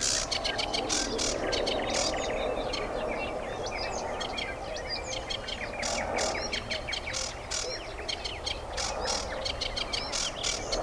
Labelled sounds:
Sedge Warbler (Acrocephalus schoenobaenus)
- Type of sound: song